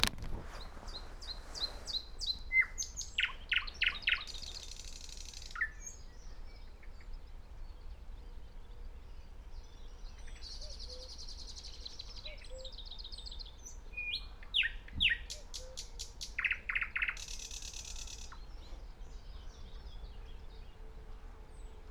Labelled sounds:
Thrush Nightingale (Luscinia luscinia)
- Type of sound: song
- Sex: male
- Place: Mecklenburg-Vorpommern (near Börgerende-Rethwisch), Mecklenburg-Vorpommern, Germany
- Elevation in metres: 0
- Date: 2017-05-28 05:30